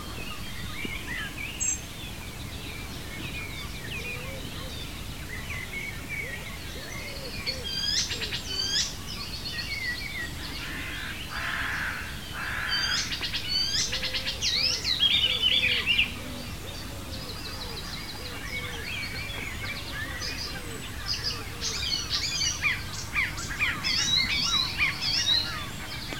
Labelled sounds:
Icterine Warbler (Hippolais icterina)
- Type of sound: song